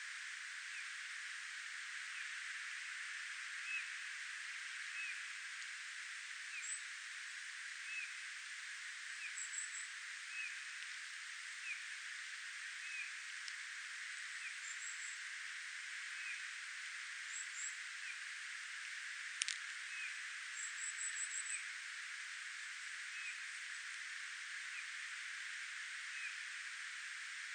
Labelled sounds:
Goldcrest (Regulus regulus)
- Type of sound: call